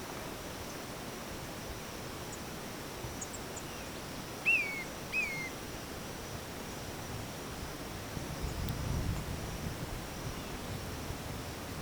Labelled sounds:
Pale-edged Flycatcher (Myiarchus cephalotes)
- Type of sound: call